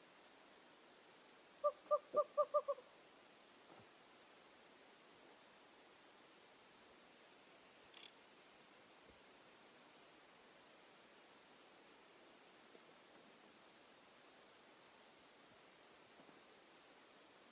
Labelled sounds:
Western Screech Owl (Megascops kennicottii)
- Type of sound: song